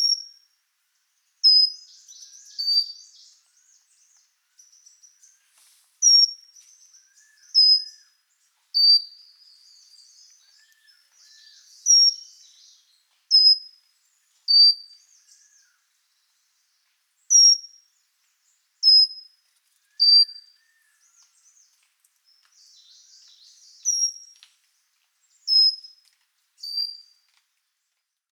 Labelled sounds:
Pygmy Cupwing (Pnoepyga pusilla)
- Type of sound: song